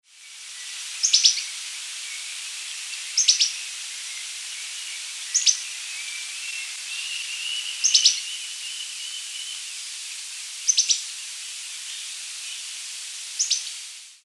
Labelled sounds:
Bay-ringed Tyrannulet (Phylloscartes sylviolus)
- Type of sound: song
- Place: PN Iguazu, Misiones, Argentina